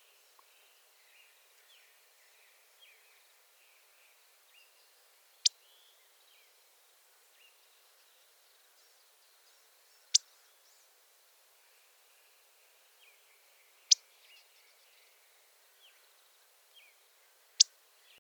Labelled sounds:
Varied Bunting (Passerina versicolor)
- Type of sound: call